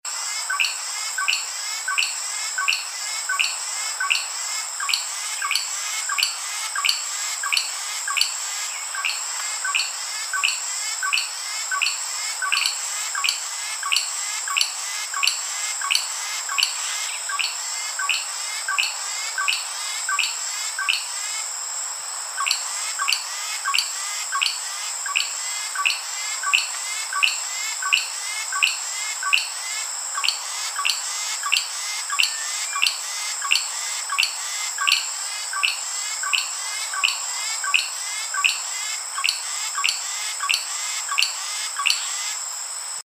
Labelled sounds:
Shining Flycatcher (Myiagra alecto)
- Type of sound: call
- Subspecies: chalybeocephala
- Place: Batanta Island, Indonesia
- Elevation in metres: 40
- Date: 2009-08-03